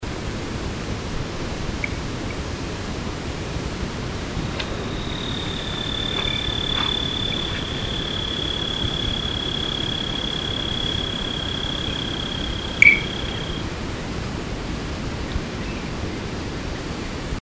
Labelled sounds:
Paramo Tapaculo (Scytalopus opacus)
- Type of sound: song
- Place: Tungurahua: 1 km SE Lag. del Tambo, Cordillera de los Llanganates, Ecuador
- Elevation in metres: 3700
- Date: 1992-05-02 17:40
- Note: Tape ref. ILA 116-117